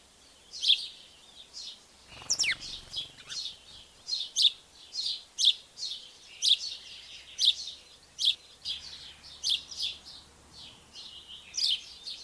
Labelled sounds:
House Sparrow (Passer domesticus)